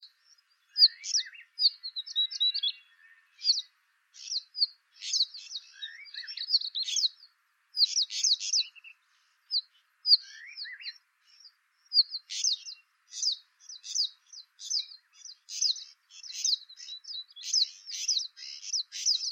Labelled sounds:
Grey Bush Chat (Saxicola ferreus)
- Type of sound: song
- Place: Doi Inthanon National Park, Chiang Mai, Thailand
- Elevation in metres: 1600
- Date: 2015-02-23 10:00